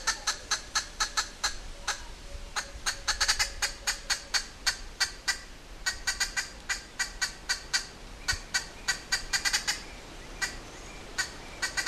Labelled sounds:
Green Wood Hoopoe (Phoeniculus purpureus)
- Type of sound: call